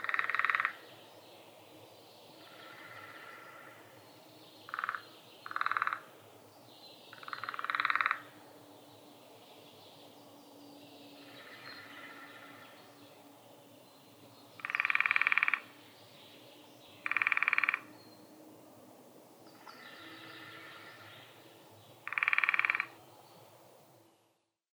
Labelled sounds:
Lesser Spotted Woodpecker (Dryobates minor)
- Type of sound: drumming